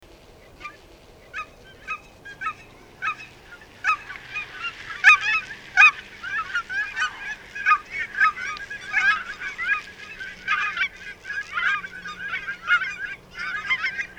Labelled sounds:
Cackling Goose (Branta hutchinsii)
- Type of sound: call
- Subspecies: leucopareia
- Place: Humboldt Bay National Wildlife Refuge, Humboldt Co., California, United States
- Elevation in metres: 0
- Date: 2009-01-15 09:30
- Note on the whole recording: natural vocalization; calls from a flock of 50 or so birds flying over mixed fields and wetlands